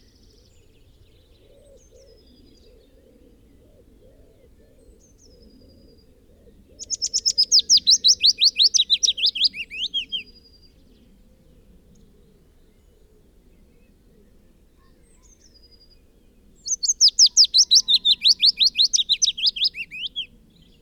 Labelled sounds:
Willow Warbler (Phylloscopus trochilus)
- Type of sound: song